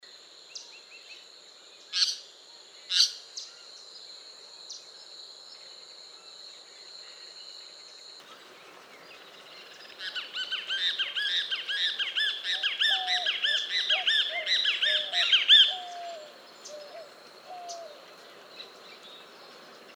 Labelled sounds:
Great Kiskadee (Pitangus sulphuratus)
- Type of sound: call
- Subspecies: guatimalensis
- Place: nr Puerto Arista, Chiapas, Mexico
- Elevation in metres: 10
- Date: 2015-03-30 07:18